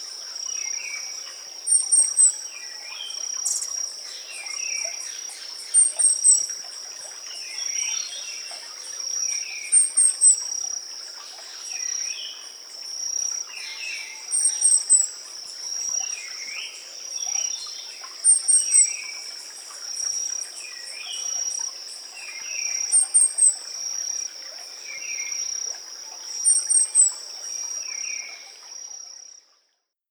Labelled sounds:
Ecuadorian Piedtail (Phlogophilus hemileucurus)
- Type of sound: song